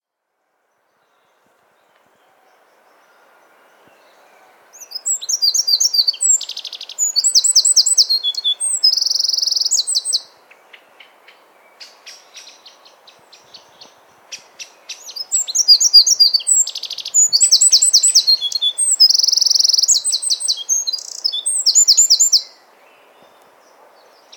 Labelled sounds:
Eurasian Wren (Troglodytes troglodytes)
- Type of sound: song
- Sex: male
- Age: adult
- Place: Palazzolo sull'Oglio, Provincia di Brescia, Lombardia, Italy
- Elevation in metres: 160
- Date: 2021-03-03 18:28